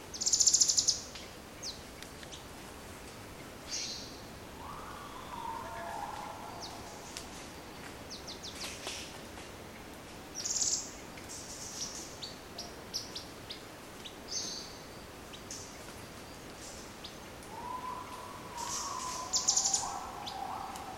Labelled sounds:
Grey-headed Canary-flycatcher (Culicicapa ceylonensis)
- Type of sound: call
- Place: Khao Yai National Park, Thailand
- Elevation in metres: 700
- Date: 2013-12-07 12:00